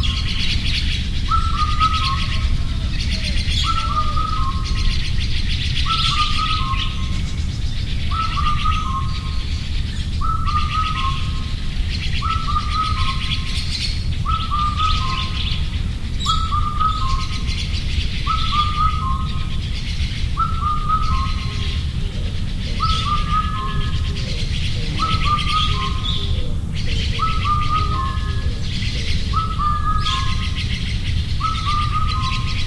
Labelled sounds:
Indian Cuckoo (Cuculus micropterus)
- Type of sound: song